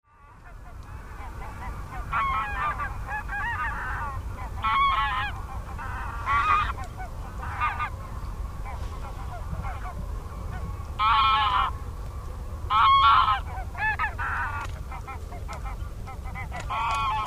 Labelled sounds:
Greylag Goose (Anser anser)
- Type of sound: flight call
- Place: Mirandola, Provincia di Modena, Emilia-Romagna, Italy
- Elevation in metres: 10
- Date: 2016-12-04 16:43
- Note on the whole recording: A flook in flight